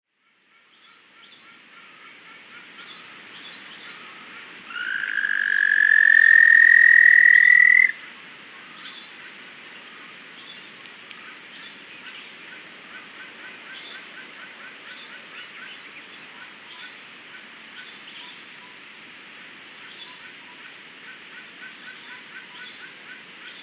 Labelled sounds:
Scaly-throated Honeyguide (Indicator variegatus)
- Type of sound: song
- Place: Umlalazi NR, Mtunzini, KwaZulu-Natal, South Africa
- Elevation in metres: 20
- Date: 2016-04-10 07:30
- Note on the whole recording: Calling from high up in the canopy of a tall forest tree, and remaining virtually motionless for the better part of half an hour